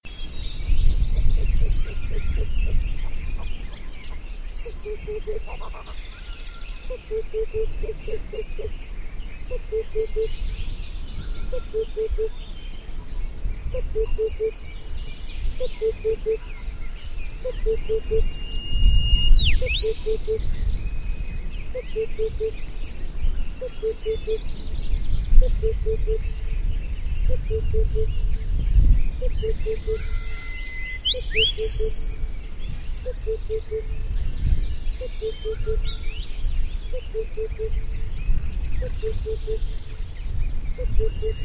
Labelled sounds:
Himalayan Cuckoo (Cuculus saturatus)
- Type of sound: song
- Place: Hunan province Hu Ping Shan, China
- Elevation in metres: 1500
- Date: 2010-05-24